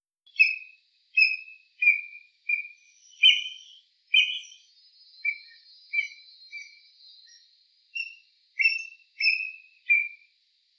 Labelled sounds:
Blyth's Hawk-Eagle (Nisaetus alboniger)
- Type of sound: call
- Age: adult
- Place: Kulai District (near Kulai), Johor, Malaysia
- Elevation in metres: 500
- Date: 2023-11-10 14:30